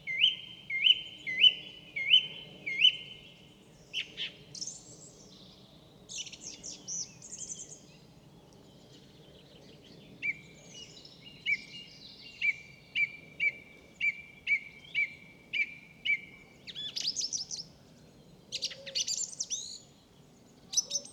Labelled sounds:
Song Thrush (Turdus philomelos)
- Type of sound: song